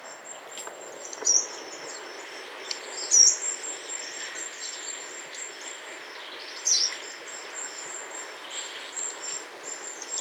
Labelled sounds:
Yellow-browed Warbler (Phylloscopus inornatus)
- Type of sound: call
- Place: Ouessant, Finistère, Bretagne, France
- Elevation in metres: 30
- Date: 2017-10-30 10:00